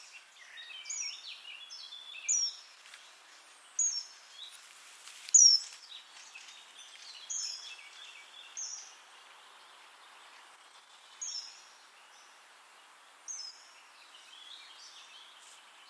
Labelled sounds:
Common Kingfisher (Alcedo atthis)